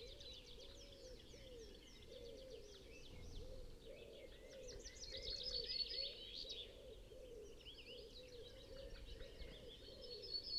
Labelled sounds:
Ortolan Bunting (Emberiza hortulana)
- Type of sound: song